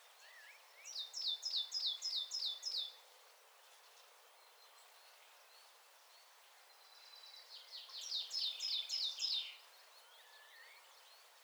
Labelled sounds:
Coal Tit (Periparus ater)
- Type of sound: song
- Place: Underhill Farm, Peak National Park, Staffordshire, England, United Kingdom
- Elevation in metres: 340
- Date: 2018-05-05 07:00